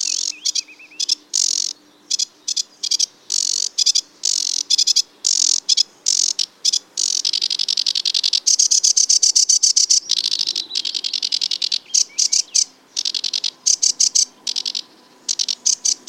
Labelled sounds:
Sedge Warbler (Acrocephalus schoenobaenus)
- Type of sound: song